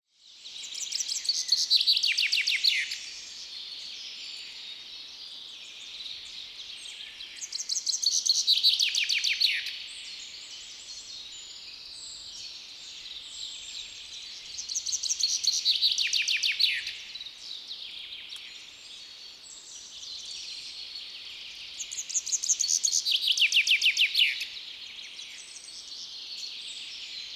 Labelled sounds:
Common Chaffinch (Fringilla coelebs)
- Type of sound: song
- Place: Osii, Irshavs'kyi district, Zakarpattia Oblast, Ukraine
- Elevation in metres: 950
- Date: 2023-05-02 06:00